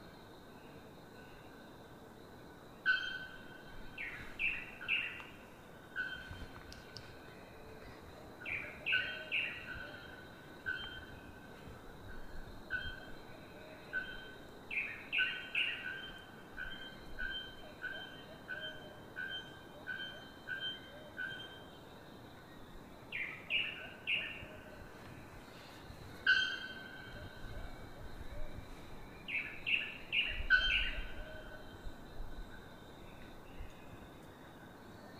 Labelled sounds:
Bare-throated Bellbird (Procnias nudicollis)
- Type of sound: song